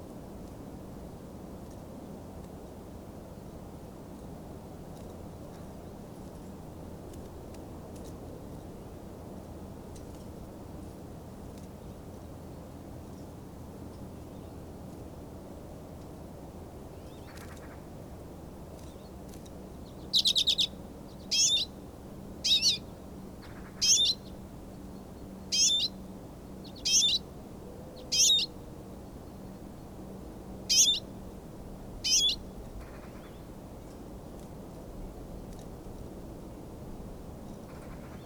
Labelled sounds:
Common Redpoll (Acanthis flammea)
- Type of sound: call